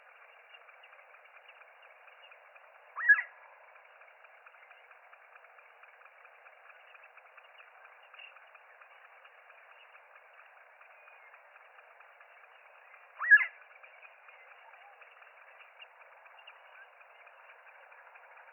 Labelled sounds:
Elegant Quail (Callipepla douglasii)
- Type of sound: song